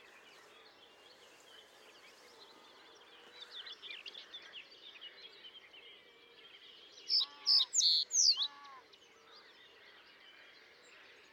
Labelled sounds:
Common Reed Bunting (Emberiza schoeniclus)
- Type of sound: song